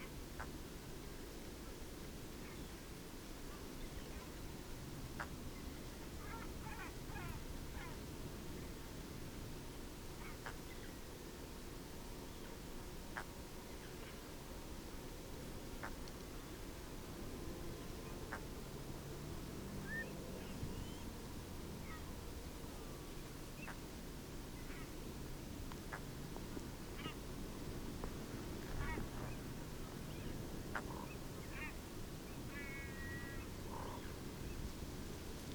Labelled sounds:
Willow Ptarmigan (Lagopus lagopus)